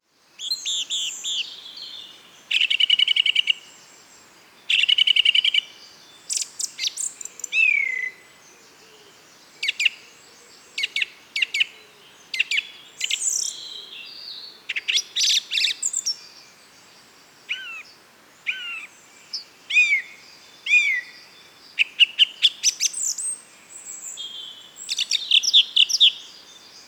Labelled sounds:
Song Thrush (Turdus philomelos)
- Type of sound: song
- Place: Teignbridge District (near Bovey Tracey), Devon, England, United Kingdom
- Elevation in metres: 280
- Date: 2017-03-11 06:30